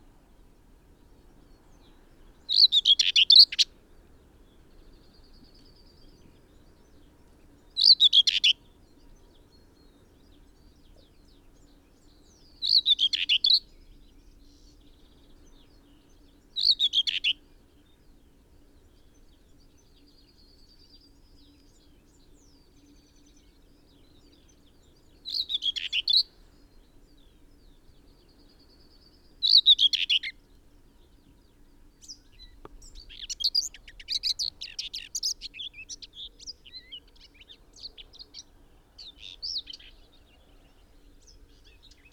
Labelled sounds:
Common Whitethroat (Curruca communis)